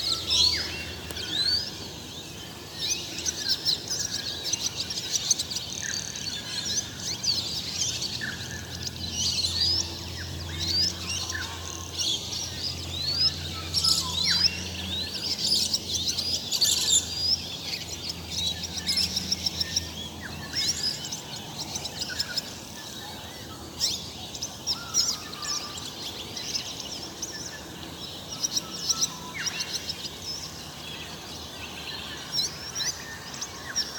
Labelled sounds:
Welcome Swallow (Hirundo neoxena)
- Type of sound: song